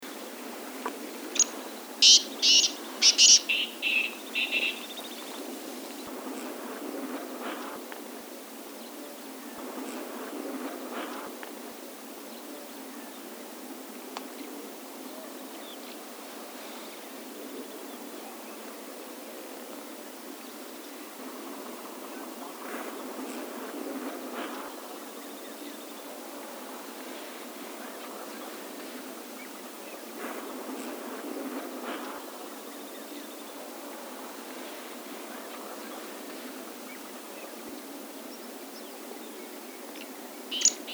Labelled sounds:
Black Francolin (Francolinus francolinus)
- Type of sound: song
- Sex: male
- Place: Lala-Naliya Grassland Reserve, Kutch, Gujarat (approx location), India
- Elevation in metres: 80
- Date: 2013-01-30 07:00